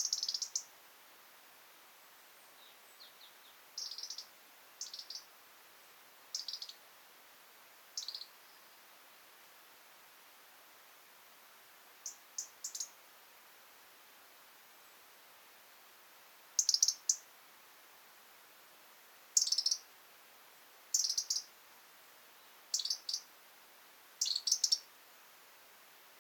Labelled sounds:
European Robin (Erithacus rubecula)
- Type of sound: call